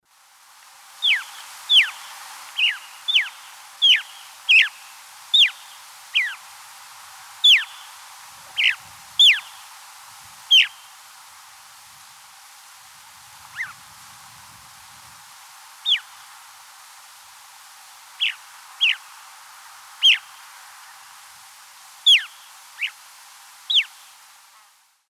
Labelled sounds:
White-tailed Shrike-Tyrant (Agriornis albicauda)
- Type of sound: call
- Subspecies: andicola
- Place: Loja: 4 km S of La Paz, Ecuador
- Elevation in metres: 3000